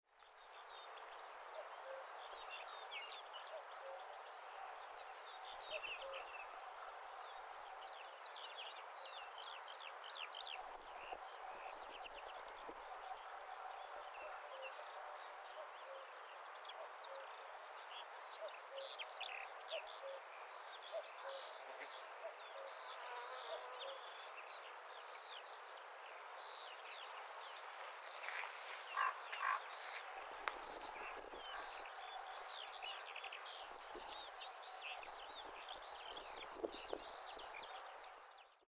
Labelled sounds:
Yellowhammer (Emberiza citrinella)
- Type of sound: call
- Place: Gmina Żuromin (near Młudzyn), Żuromin County, Masovian Voivodeship, Poland
- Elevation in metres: 120
- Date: 2016-05-05 10:30